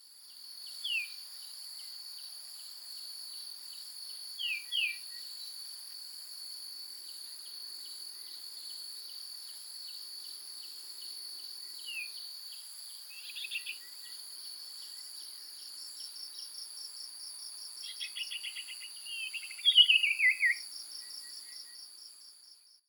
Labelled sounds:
Common Iora (Aegithina tiphia)
- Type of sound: call, song
- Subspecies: philipi
- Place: Phou Phanang (Tun Wealth), Vientiane Prefecture, Laos
- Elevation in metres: 180
- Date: 2021-06-20 07:20